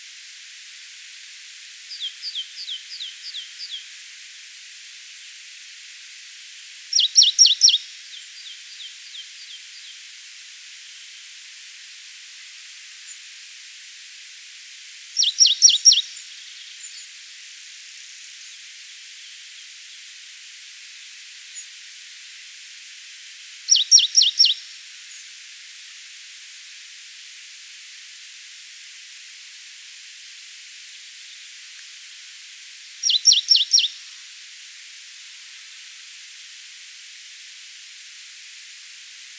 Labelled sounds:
Dusky Warbler (Phylloscopus fuscatus)
- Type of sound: song